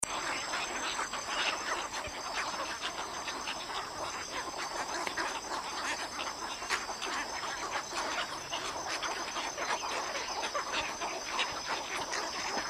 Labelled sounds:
Western Cattle Egret (Bubulcus ibis)
- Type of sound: flock cal
- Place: Reserva Ecológica de Guapiaçu, RJ, Brazil
- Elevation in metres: 30
- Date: 2008-08-26 19:00
- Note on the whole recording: meeting before sleep